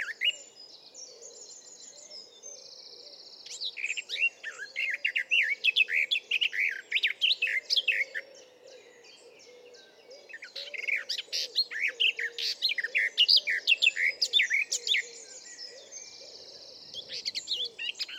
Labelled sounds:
Garden Warbler (Sylvia borin)
- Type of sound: song